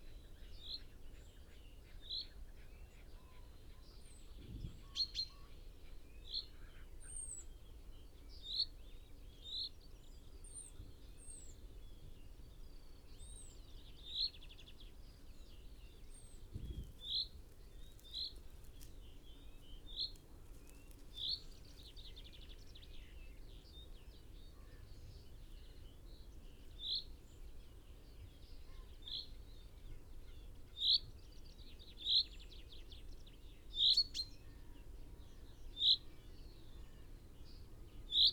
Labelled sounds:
Common Chaffinch (Fringilla coelebs)